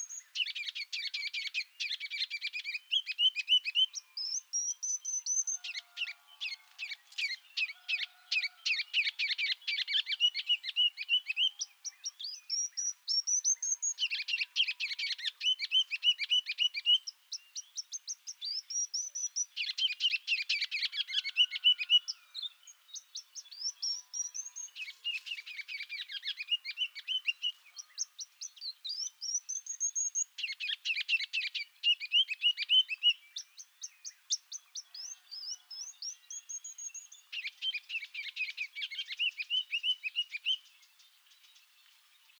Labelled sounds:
Ruby-crowned Kinglet (Corthylio calendula)
- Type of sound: song